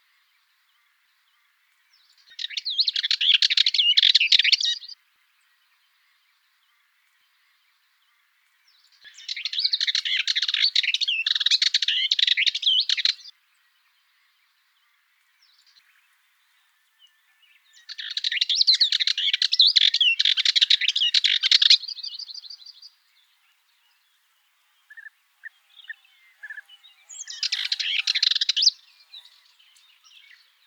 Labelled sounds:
Eastern Subalpine Warbler (Curruca cantillans)
- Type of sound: song